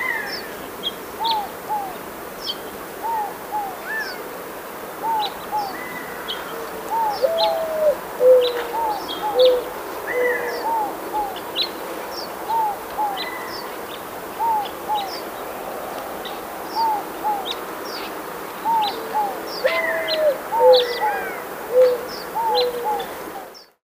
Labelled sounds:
Inca Dove (Columbina inca)
- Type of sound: song